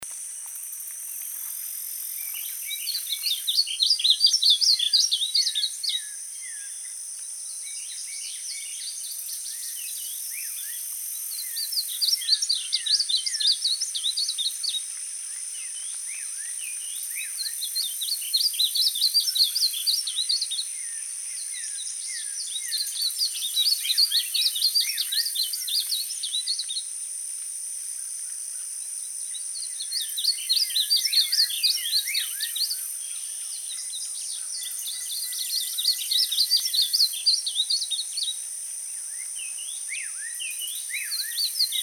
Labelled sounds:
Painted Bunting (Passerina ciris)
- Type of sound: song
- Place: Richfield River Silt area, East Baton Rouge Parish, LA, United States
- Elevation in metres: 30
- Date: 2012-05-27 9:00
- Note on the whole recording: Response to playback from an adult male (different individual from XC102208) perched about 7m up in Populus at edge of flooded borrow pit in riparian vegetation. Also adopted the aggressive posture after playback